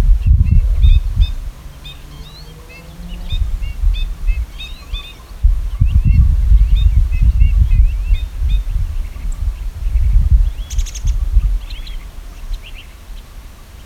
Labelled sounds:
Two-barred Crossbill (Loxia leucoptera)
- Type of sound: call